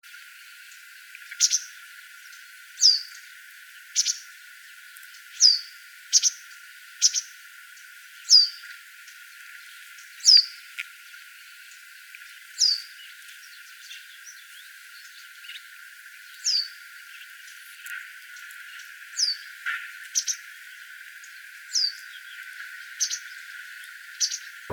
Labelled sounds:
White Wagtail (Motacilla alba)
- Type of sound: call
- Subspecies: personata
- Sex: male
- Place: Chinaz, Chinaz District, Tashkent Province, Uzbekistan
- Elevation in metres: 260
- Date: 2014-05-12 13:30